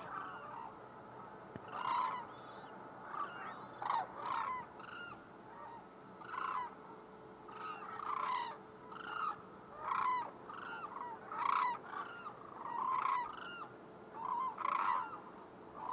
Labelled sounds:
Hooded Crane (Grus monacha)
- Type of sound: call